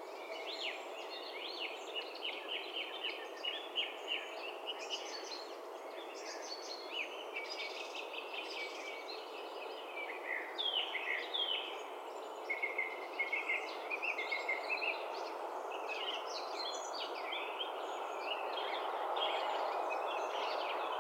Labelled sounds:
Song Thrush (Turdus philomelos)
- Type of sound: song